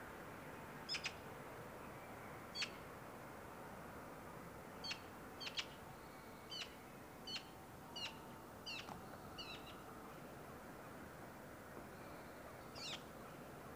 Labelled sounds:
Eurasian Magpie (Pica pica)
- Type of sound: call
- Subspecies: pica
- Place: IJsselstein, IJsselstein, Utrecht, Netherlands
- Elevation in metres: 0
- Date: 2020-06-08 06:01